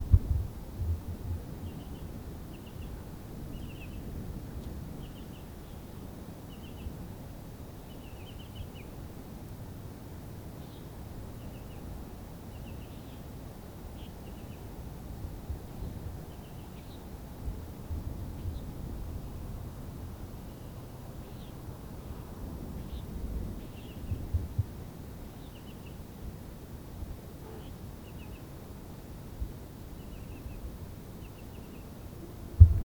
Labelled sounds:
Greater Yellowlegs (Tringa melanoleuca)
- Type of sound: call
- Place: Largent Bend, Cascade County, Montana, United States
- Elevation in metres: 1000
- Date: 2016-08-19 19:11